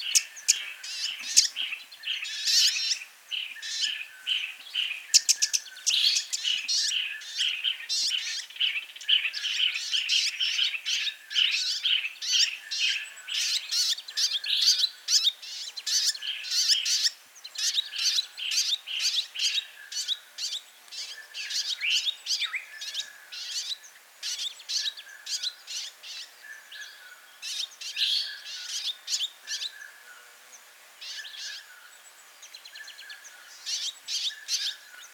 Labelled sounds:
White-bellied Sunbird (Cinnyris talatala)
- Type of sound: two males interacting